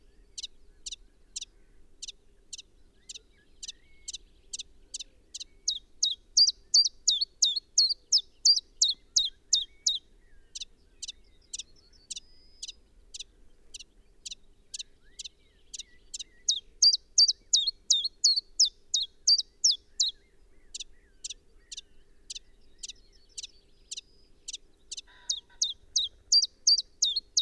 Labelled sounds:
Common Chiffchaff (Phylloscopus collybita)
- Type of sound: song
- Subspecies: collybita
- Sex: male
- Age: adult
- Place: Ryedale District (near Helperthorpe), North Yorkshire, England, United Kingdom
- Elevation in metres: 80
- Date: 2023-06-01 05:06